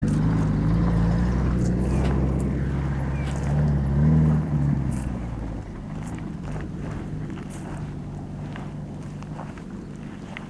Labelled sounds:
Eurasian Bullfinch (Pyrrhula pyrrhula)
- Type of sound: call
- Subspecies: ssp
- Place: Khonuu, Momskiy Natsional'nyy Ulus, Respublika Sakha (Yakutiya), Russian Federation
- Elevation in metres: 190
- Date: 2021-07-24 08:30